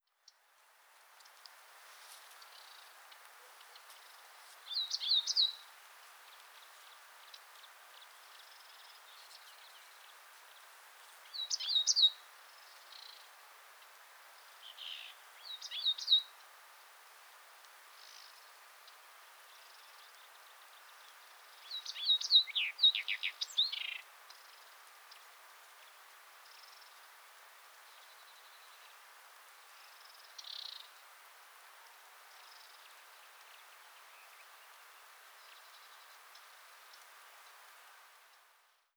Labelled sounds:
Large-billed Reed Warbler (Acrocephalus orinus)
- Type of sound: subsong
- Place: Shughnon, Gorno-Badakhshan Autonomous Province, Tajikistan
- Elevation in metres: 2000
- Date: 2022-06-17 07:30